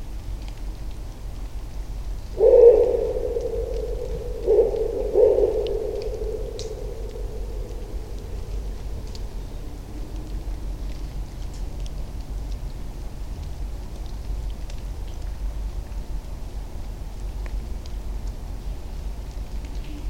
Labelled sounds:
Ural Owl (Strix uralensis)
- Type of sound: song